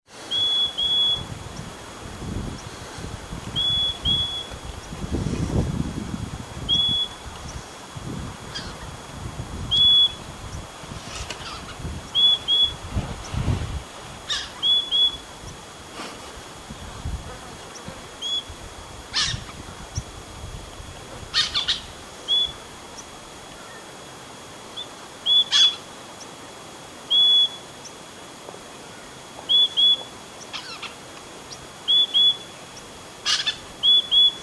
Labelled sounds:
Trinidad Euphonia (Euphonia trinitatis)
- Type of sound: song
- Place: Parque Nacional Cerro Saroche, Lara, Venezuela
- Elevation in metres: 850
- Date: 2015-01-25 14:30